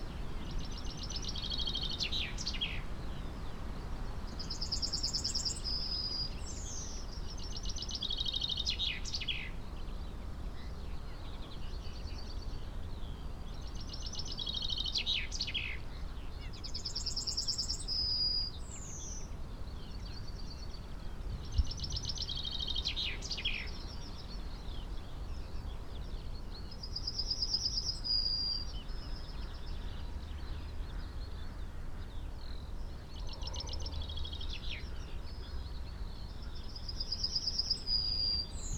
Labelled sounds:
Common Chaffinch (Fringilla coelebs)
- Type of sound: song